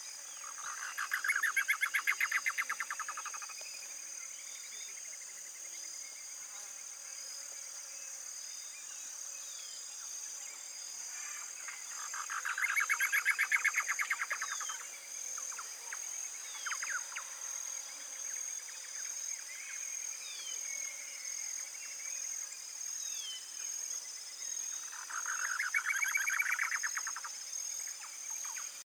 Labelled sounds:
Chotoy Spinetail (Schoeniophylax phryganophilus)
- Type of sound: song